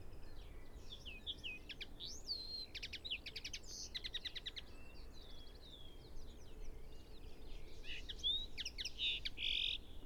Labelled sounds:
Common Linnet (Linaria cannabina)
- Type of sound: song
- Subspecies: cannabina
- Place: Ryedale District, (near West Lutton), North Yorkshire, England, United Kingdom
- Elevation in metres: 100
- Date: 2019-04-16 06:22